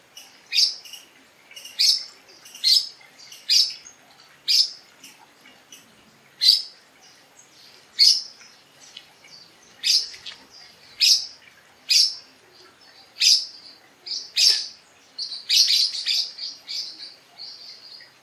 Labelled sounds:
Cobalt-rumped Parrotlet (Forpus xanthopterygius)
- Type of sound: call, song
- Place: Reserva do Setor Sítio de Recreio Caraíbas-Goiânia, Goiás, Brazil
- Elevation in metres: 750
- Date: 2022-03-21 11:40